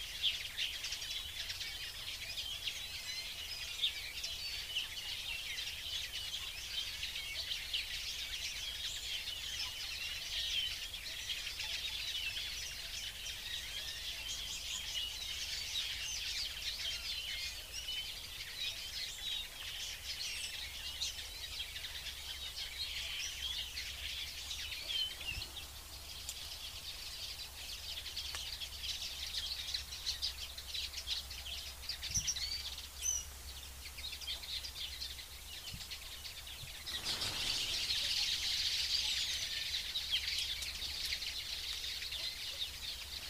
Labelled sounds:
Common Linnet (Linaria cannabina)